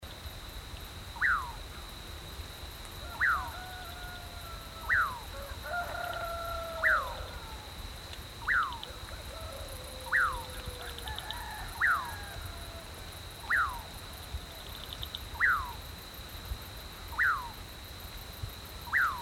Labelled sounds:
Pauraque (Nyctidromus albicollis)
- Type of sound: song
- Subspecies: albicollis
- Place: Azuay: upper Yunguilla Valley, Ecuador
- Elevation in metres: 1650
- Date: 2007-03-12 05:45